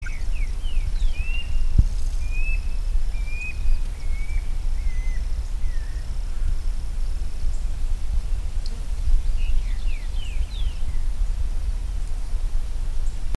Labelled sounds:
Guira Cuckoo (Guira guira)
- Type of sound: song
- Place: Brazil Rio Tigre, Guatambu, Santa Catarina, Brazil
- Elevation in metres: 285
- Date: 2009-09-30